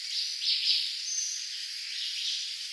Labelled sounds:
Evergreen Forest Warbler (Bradypterus lopezi)
- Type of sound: song
- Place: Vikongwa camp and general area, Ndundulu, Udzungwa Mts, Tanzania
- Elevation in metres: 1385
- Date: 2018-11-02 08:44